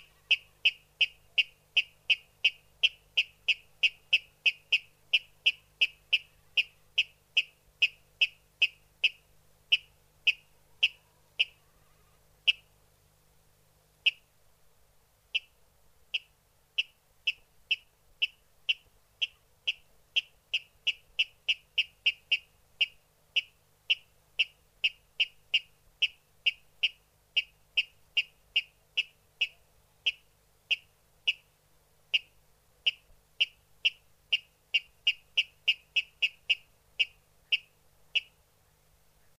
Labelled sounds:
Water Rail (Rallus aquaticus)
- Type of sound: song